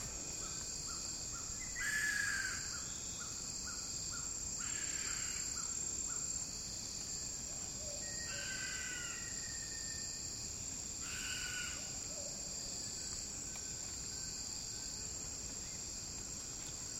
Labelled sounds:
Black Caracara (Daptrius ater)
- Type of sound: call
- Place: Feijó, Acre - Gleba Afluente, Brazil
- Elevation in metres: 220
- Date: 2017-08-15 08:20